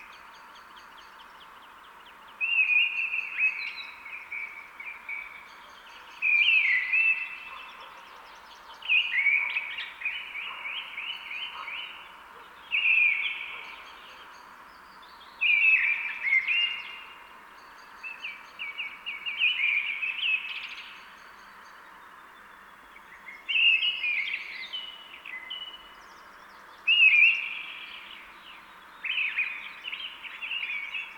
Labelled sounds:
Mistle Thrush (Turdus viscivorus)
- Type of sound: song